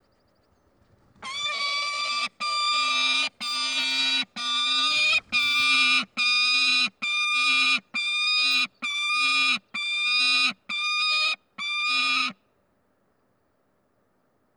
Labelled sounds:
Peregrine Falcon (Falco peregrinus)
- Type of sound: call
- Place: Kielder Forest, Northumberland, England, United Kingdom
- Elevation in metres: 200
- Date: 2004-05-06 07:00
- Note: wailing call during change-over on eggs; very close, mic on nesting ledge, under licence